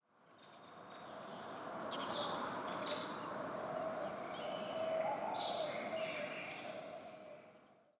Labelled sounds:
Pale Thrush (Turdus pallidus)
- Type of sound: call
- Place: Tianlin Community, Shanghai, China
- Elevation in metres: 10
- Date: 2022-11-19 06:46